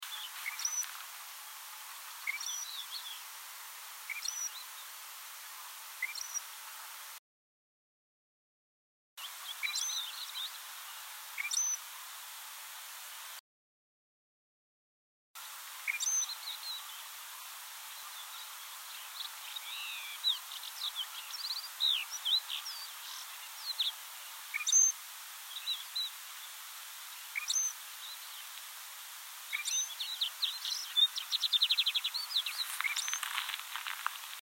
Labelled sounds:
Iberian Grey Shrike (Lanius meridionalis)
- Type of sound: song
- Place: Ervedal, Avis, Portalegre, Portugal
- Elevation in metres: 150
- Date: 2021-10-01 08:30